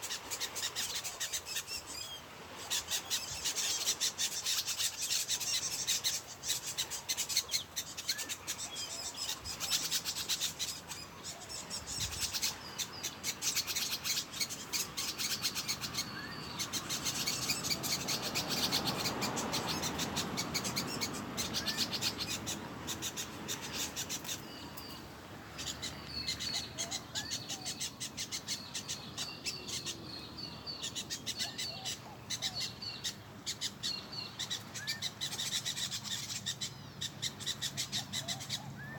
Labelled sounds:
Brown Honeyeater (Lichmera indistincta)
- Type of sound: song